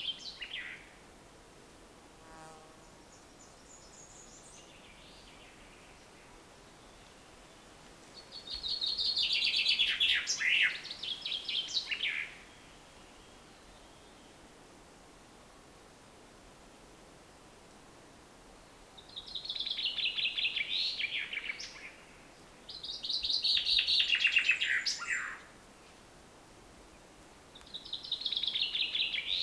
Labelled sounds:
Common Chaffinch (Fringilla coelebs)
- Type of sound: song